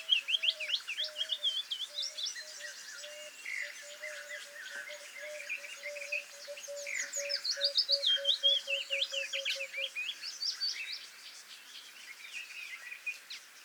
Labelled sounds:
Willow Warbler (Phylloscopus trochilus)
- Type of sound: song